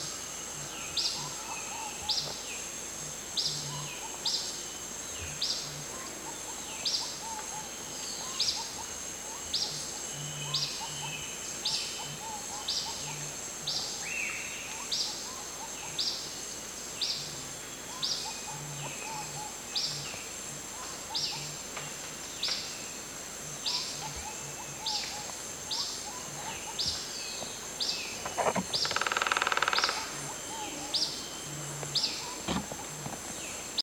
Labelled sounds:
Acadian Flycatcher (Empidonax virescens)
- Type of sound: call